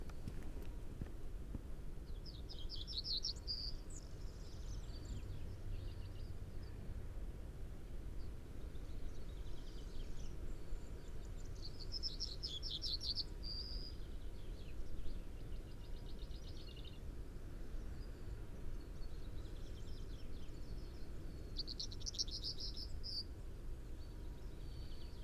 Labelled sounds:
Yellowhammer (Emberiza citrinella)
- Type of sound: song
- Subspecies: citrinella
- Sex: male
- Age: adult
- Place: Ryedale District (near Helperthorpe), North Yorkshire, England, United Kingdom
- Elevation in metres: 80
- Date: 2021-02-25 08:34